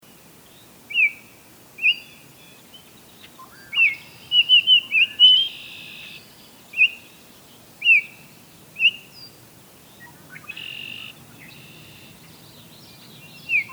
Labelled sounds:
Baltimore Oriole (Icterus galbula)
- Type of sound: song
- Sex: male
- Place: Lancy Brook Wetlands Brookline / Mason, Hillsborough County, New Hampshire, United States
- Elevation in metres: 120
- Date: 2018-05-14 10:00